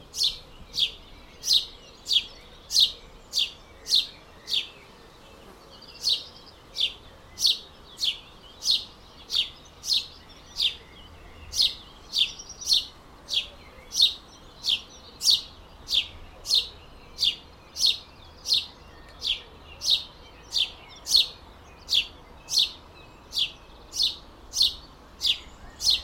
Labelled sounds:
House Sparrow (Passer domesticus)
- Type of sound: song
- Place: Poitiers, Vienne, Nouvelle-Aquitaine, France
- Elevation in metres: 110
- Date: 2018-06-10 10:30